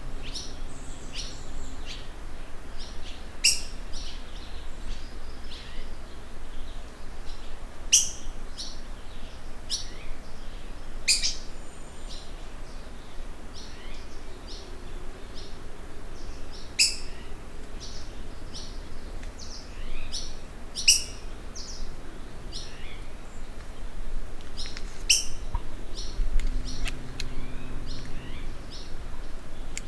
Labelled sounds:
Black-headed Grosbeak (Pheucticus melanocephalus)
- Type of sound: call